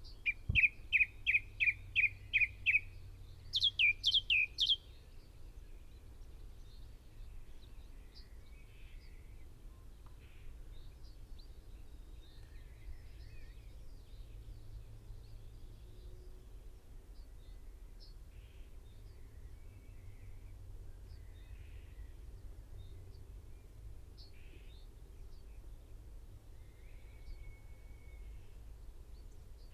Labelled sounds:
Song Thrush (Turdus philomelos)
- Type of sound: song